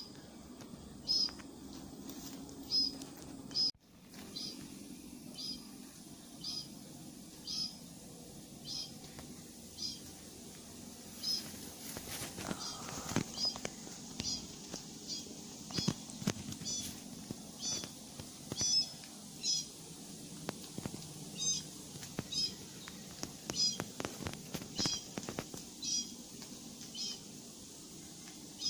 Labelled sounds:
Glossy Black Cockatoo (Calyptorhynchus lathami)
- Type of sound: begging call